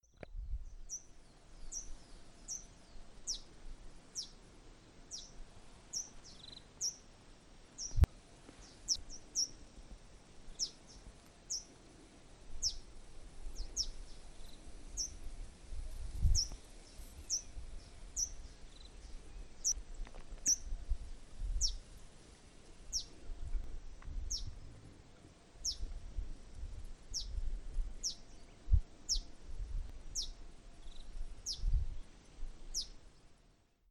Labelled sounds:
Yellow Bishop (Euplectes capensis)
- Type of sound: song
- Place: Lake Nzilu South south shore approach, Congo (Democratic Republic)
- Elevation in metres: 1400
- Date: 2018-01-13 08:00
- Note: male, based on bright yellow rump patch and shoulders